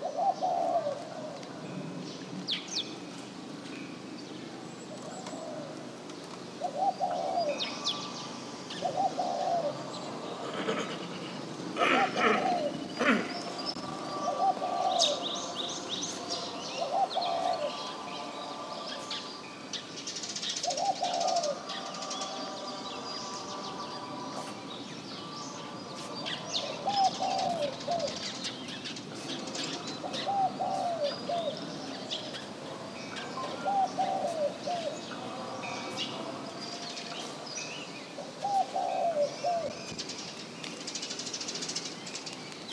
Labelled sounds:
Spotted Dove (Spilopelia chinensis)
- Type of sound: song